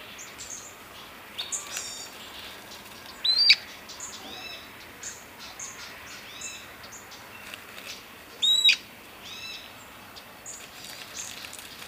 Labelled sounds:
Northern Beardless Tyrannulet (Camptostoma imberbe)
- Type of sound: call